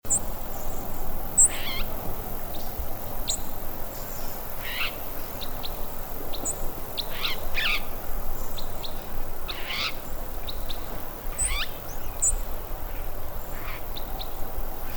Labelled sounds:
White-crowned Sparrow (Zonotrichia leucophrys)
- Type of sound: flight call
- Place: Rocky Point Bird Observatory, Metchosin, Vancouver Island, BC, Canada
- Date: 2012-09-08 11:29
- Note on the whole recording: flight calls given while perched and in flight, from HY bird. Recorded on a Marantz PMD661 recorder using a Sennheiser ME66 microphone